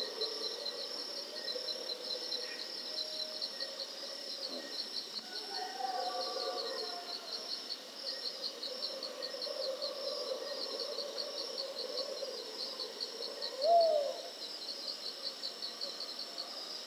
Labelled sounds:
African Wood Owl (Strix woodfordii)
- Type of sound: call